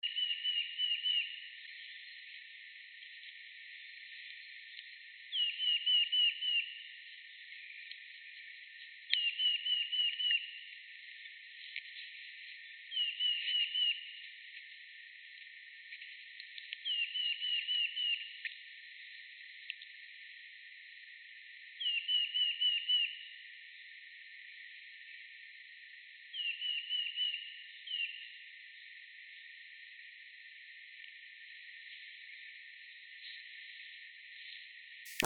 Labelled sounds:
Eurasian Nuthatch (Sitta europaea)
- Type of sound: song
- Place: Cheboksary, gorod Cheboksary, Республика Чувашская - Чувашия, Russian Federation
- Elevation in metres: 190
- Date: 2014-03-15 13:00